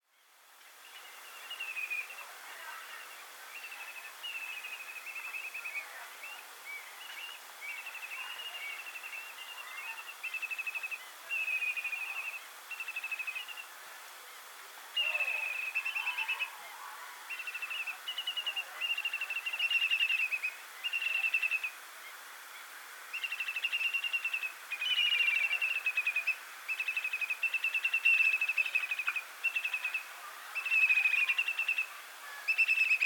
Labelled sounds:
Eurasian Whimbrel (Numenius phaeopus)
- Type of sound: nocturnal flight call
- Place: Alt Empordà (near Empuriabrava), Girona, Catalonia, Spain
- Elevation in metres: 0
- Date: 2023-04-08 21:00